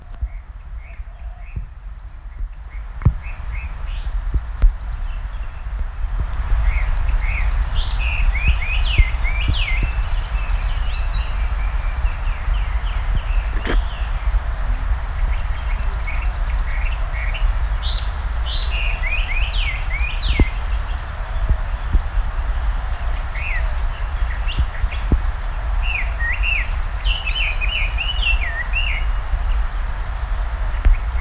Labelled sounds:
Fork-tailed Sunbird (Aethopyga christinae)
- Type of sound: call
- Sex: male
- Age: adult
- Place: Nanshan Path, Kinmen County, Taiwan
- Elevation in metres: 10
- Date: 2018-09-06 09:00